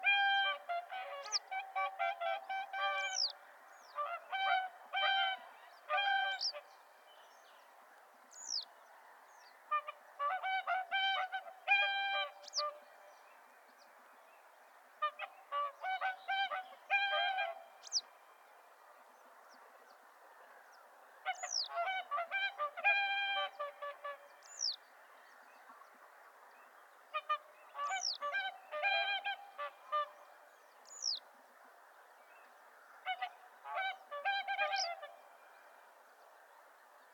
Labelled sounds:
Whooper Swan (Cygnus cygnus)
- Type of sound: call
- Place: Asköviken, Västerås, Sweden
- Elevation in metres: 10
- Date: 2016-05-08 04:24
- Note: Calls from a small group of swans in a pool in the wetland